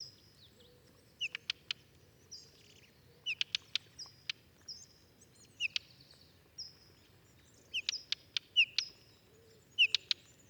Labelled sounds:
Whinchat (Saxicola rubetra)
- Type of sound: alarm call
- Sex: male
- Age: adult
- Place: Northumberland, England, United Kingdom
- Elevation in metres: 280
- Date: 2017-07-06 07:30
- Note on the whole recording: alarm to recordist near fledged young (light rain)